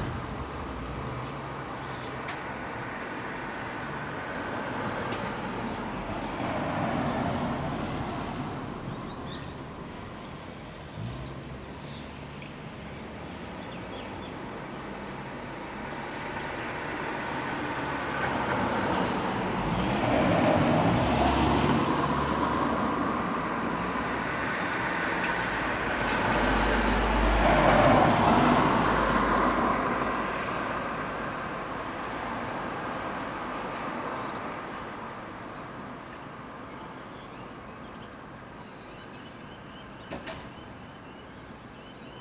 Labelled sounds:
Common Myna (Acridotheres tristis)